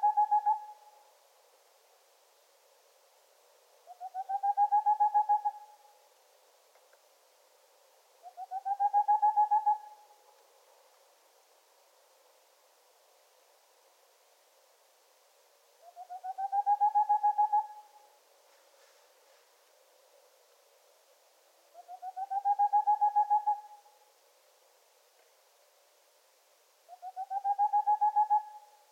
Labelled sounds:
Boreal Owl (Aegolius funereus)
- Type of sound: song